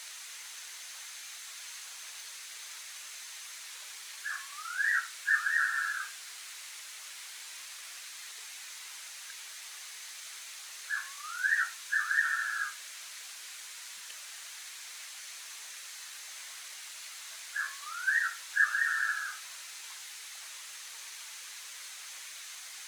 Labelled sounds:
Fiery-necked Nightjar (Caprimulgus pectoralis)